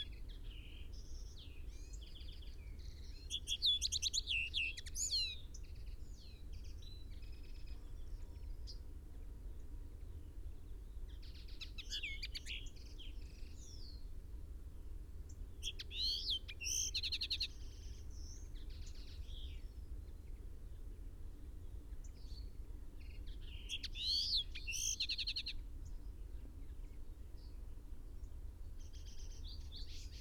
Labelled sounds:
Common Linnet (Linaria cannabina)